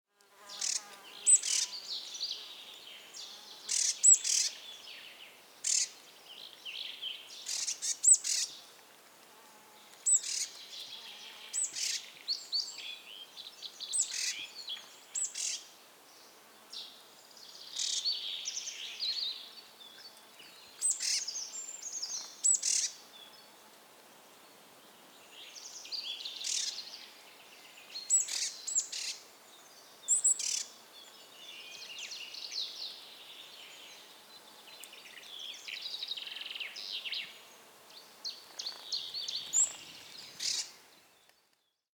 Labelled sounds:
Coal Tit (Periparus ater)
- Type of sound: call
- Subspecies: phaeonotus
- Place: Darkesh, Maneh Va Samalqan, North Khorasan Province, Iran
- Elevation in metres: 1500
- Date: 2022-04-29 11:05